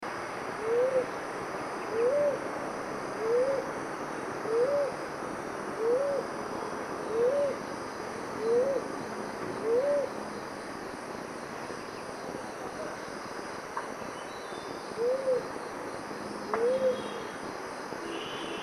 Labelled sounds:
Barred Cuckoo-Dove (Macropygia unchall)
- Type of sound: song
- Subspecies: unchall
- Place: Tapan Road, West Sumatra, Sumatra, Indonesia
- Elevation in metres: 1200
- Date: 2016-07-08 07:49